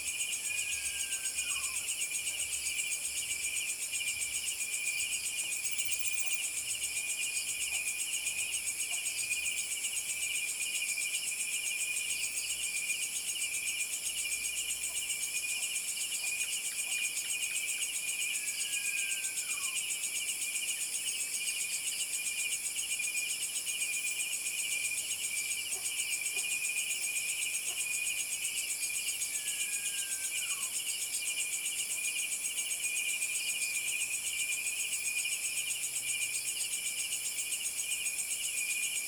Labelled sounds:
Palawan Frogmouth (Batrachostomus chaseni)
- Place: Road to Barton, forest, Philippines
- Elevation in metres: 140
- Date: 2023-04-23 19:00